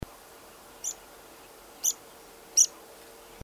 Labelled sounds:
Water Pipit (Anthus spinoletta)
- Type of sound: call
- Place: zhejiang, China
- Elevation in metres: 5
- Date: 2023-11-13 15:00
- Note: 无人值守录音,农田生境